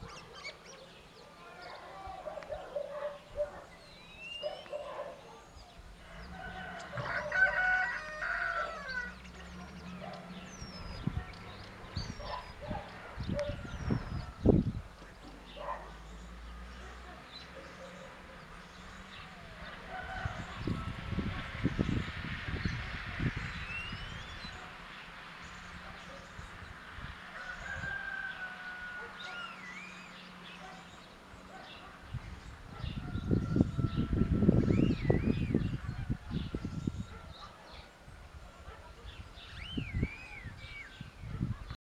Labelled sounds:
Common Starling (Sturnus vulgaris)
- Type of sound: song